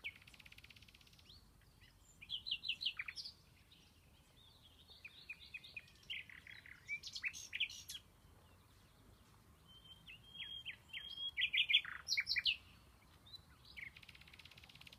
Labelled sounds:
Common Nightingale (Luscinia megarhynchos)
- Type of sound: song